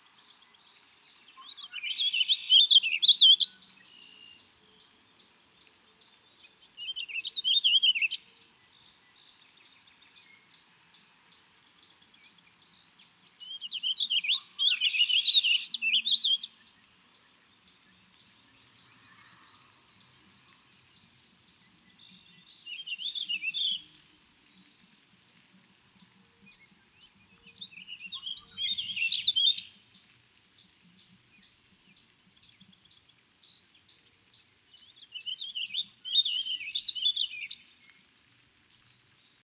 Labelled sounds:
Warbling Vireo (Vireo gilvus)
- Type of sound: song